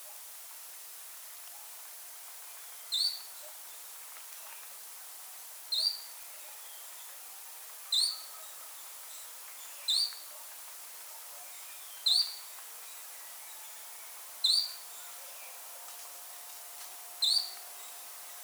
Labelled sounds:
Painted Manakin (Machaeropterus eckelberryi)
- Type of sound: song